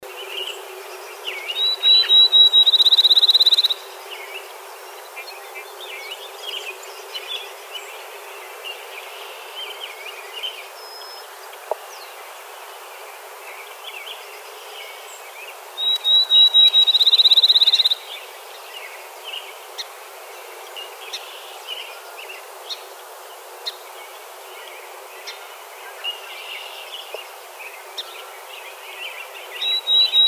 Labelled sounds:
Field Sparrow (Spizella pusilla)
- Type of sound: song
- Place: Hannaford Woods Forest Preserve, Kane County, Illinois, United States
- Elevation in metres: 220
- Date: 2016-04-16 10:09